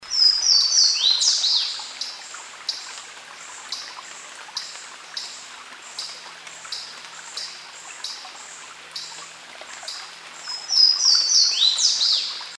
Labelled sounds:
Swainson's Warbler (Limnothlypis swainsonii)
- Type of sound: song
- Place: Schoolhouse Gap Trail, Great Smoky Mountains National Park, Tennessee, United States
- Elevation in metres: 500
- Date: 2012-05-23
- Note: First male on territory about 100 meters from the trail head in thick Rhododendron next to the creek. Possibly same male as last year. Slight change in song from previous recording without playback